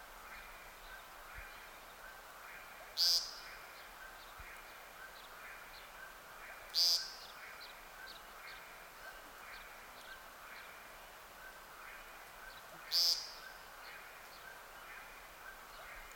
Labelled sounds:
American Woodcock (Scolopax minor)